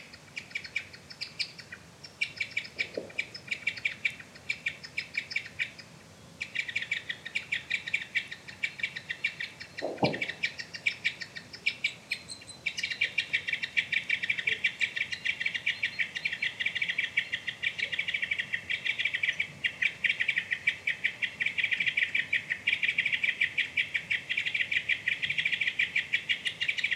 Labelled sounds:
Parrot Crossbill (Loxia pytyopsittacus)
- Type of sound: excitement call